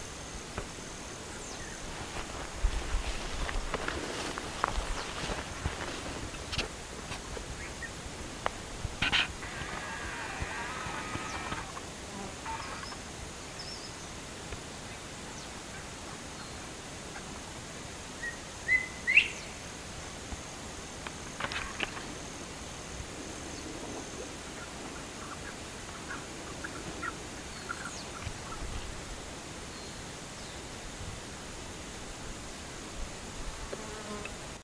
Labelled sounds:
Crested Bobwhite (Colinus cristatus)
- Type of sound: song